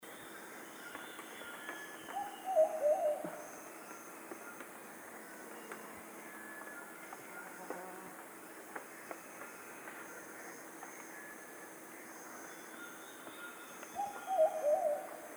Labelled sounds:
Plumbeous Pigeon (Patagioenas plumbea)
- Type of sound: song
- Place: Rio Chandless, Parque Estadual Chandless, Manoel Urbano, Acre, Brazil
- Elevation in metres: 180
- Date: 2008-02-16 6:50
- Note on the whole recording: DCB 601-6